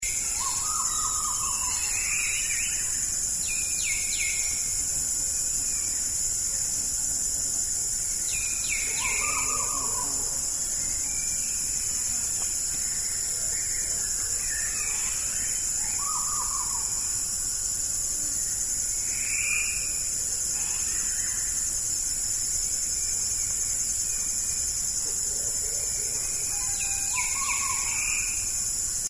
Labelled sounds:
Black-billed Koel (Eudynamys melanorhynchus)
- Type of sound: song
- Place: Togian: hills near Wakai, Indonesia
- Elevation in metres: 80
- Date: 2011-06-22 16:40